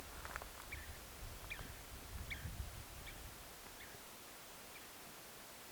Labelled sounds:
Eurasian Dotterel (Charadrius morinellus)
- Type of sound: alarm call, flight call
- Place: Ghisoni, Corse-du-Sud, Corse, France
- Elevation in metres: 2300
- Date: 2020-09-05 18:00